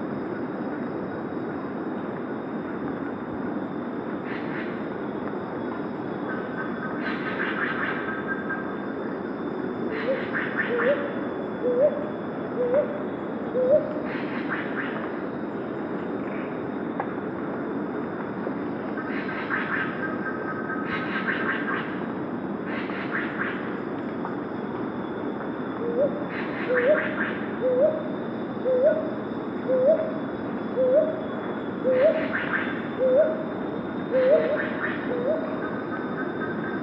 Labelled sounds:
Brown Hawk-Owl (Ninox scutulata)
- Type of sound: song